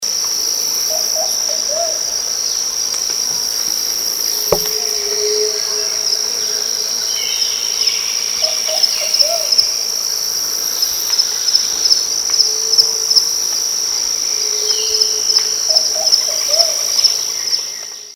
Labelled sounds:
Plumbeous Pigeon (Patagioenas plumbea)
- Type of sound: song
- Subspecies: baeri
- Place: Cavernas do Peruaçu National Park, Brazil
- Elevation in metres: 750
- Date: 2002-02-09 07:50
- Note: Semi-deciduous forest